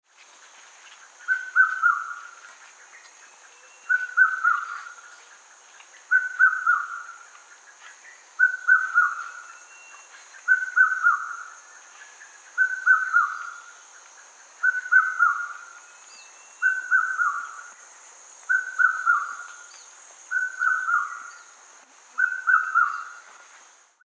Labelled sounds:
Red-chested Cuckoo (Cuculus solitarius)
- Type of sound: song
- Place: Kirimia, Semuliki National Park, Bundibugyo, Western Region, Uganda
- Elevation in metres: 700
- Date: 2015-03-09 09:03